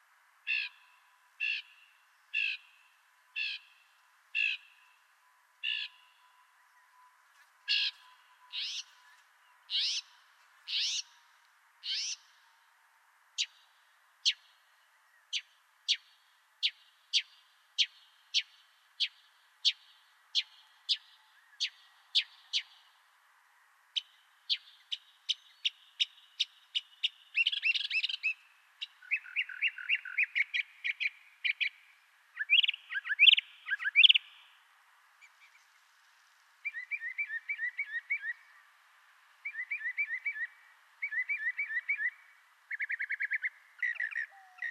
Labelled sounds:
Northern Mockingbird (Mimus polyglottos)
- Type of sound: song